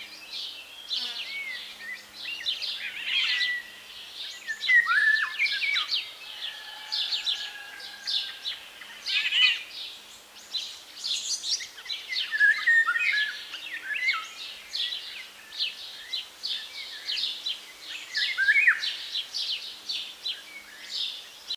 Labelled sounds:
Eurasian Golden Oriole (Oriolus oriolus)
- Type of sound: song